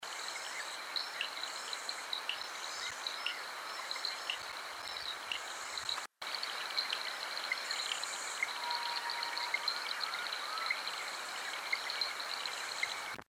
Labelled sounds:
Rufous-bellied Nighthawk (Lurocalis rufiventris)
- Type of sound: song
- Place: Finca La Selva (Quebrada San Jose), sobre Toche, Cajamarca, Tolima, Colombia
- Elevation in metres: 2600
- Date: 1998-07-16 18:34